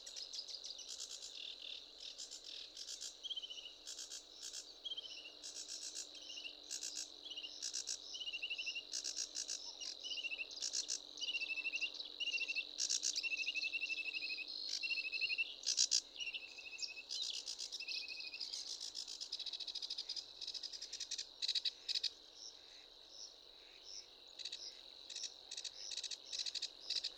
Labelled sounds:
Sedge Warbler (Acrocephalus schoenobaenus)